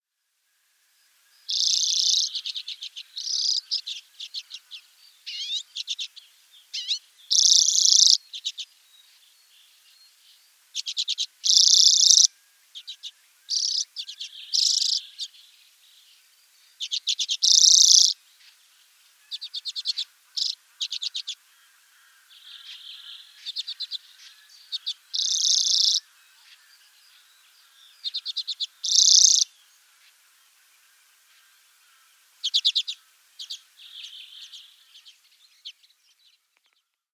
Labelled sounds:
Common Redpoll (Acanthis flammea)
- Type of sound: song
- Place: Vega, Nordland, Norway
- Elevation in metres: 20
- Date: 2017-05-04 07:00